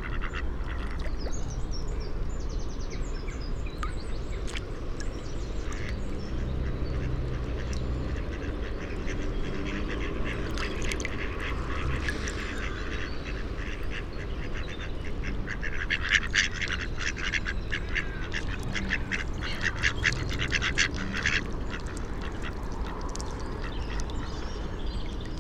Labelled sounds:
Mallard (Anas platyrhynchos)
- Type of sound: call